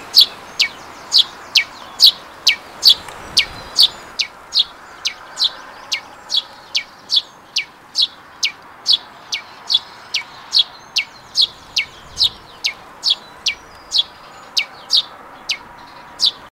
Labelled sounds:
Eurasian Tree Sparrow (Passer montanus)
- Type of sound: call